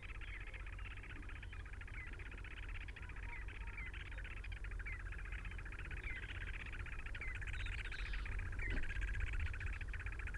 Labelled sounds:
Common Redshank (Tringa totanus)
- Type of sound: call